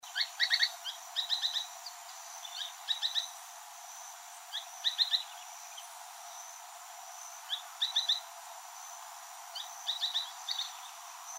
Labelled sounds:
Spix's Spinetail (Synallaxis spixi)
- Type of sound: song
- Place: Ilha Barnabé, Santos, São Paulo State, Brazil
- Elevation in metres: 10
- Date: 2019-04-07 08:00